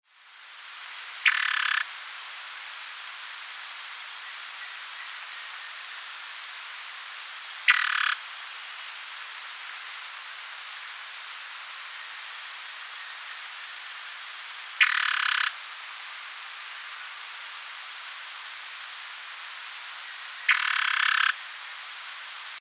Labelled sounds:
Rufous-capped Spinetail (Synallaxis ruficapilla)
- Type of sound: song
- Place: PN San Rafael-Di Tore, Itapua, Paraguay
- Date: 2000-07-30